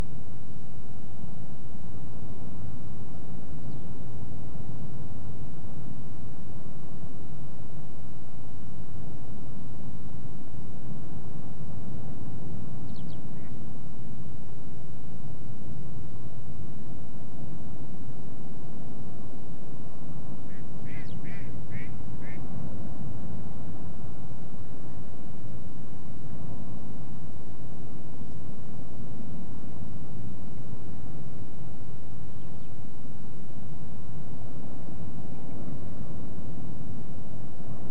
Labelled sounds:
Eurasian Skylark (Alauda arvensis)
- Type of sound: nocturnal flight call
- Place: Carne, Wexford, County Wexford, Ireland
- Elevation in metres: 0
- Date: 2022-10-07 00:00